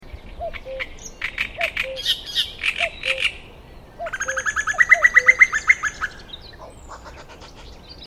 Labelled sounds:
Common Cuckoo (Cuculus canorus)
- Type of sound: call
- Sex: female
- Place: Alsónémedi, Gyáli, Pest County, Hungary
- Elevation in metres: 90
- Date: 2018-05-17 06:30